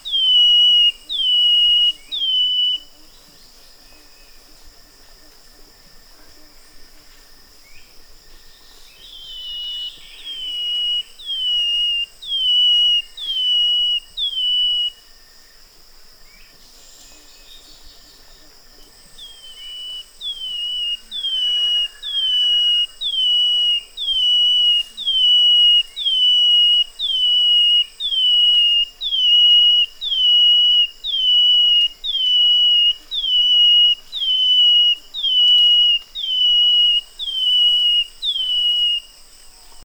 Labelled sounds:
Brown-headed Greenlet (Hylophilus brunneiceps)
- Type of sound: song